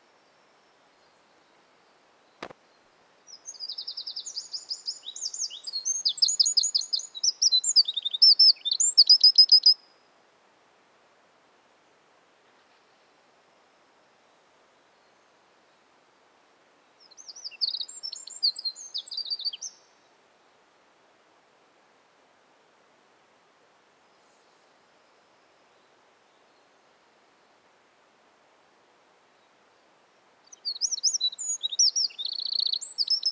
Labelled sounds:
Eurasian Wren (Troglodytes troglodytes)
- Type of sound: song